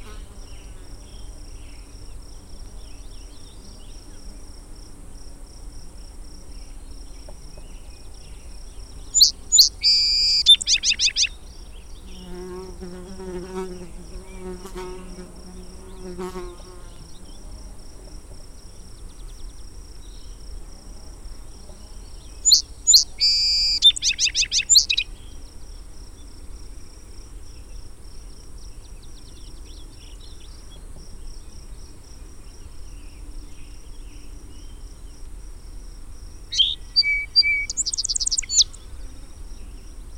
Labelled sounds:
Song Sparrow (Melospiza melodia)
- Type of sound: song